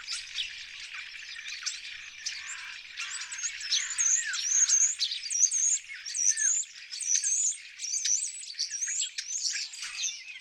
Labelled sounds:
Common Starling (Sturnus vulgaris)